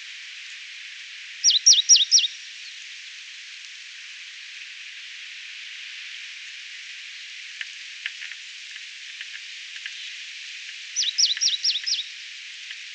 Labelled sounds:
Dusky Warbler (Phylloscopus fuscatus)
- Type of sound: song